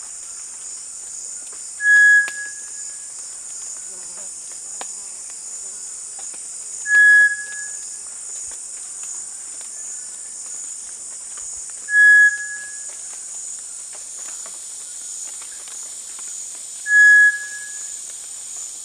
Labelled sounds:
Cinereous Tinamou (Crypturellus cinereus)
- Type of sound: song